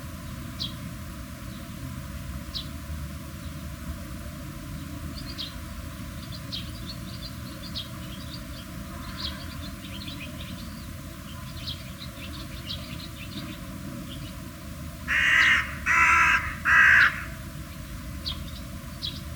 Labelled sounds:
Barn Swallow (Hirundo rustica)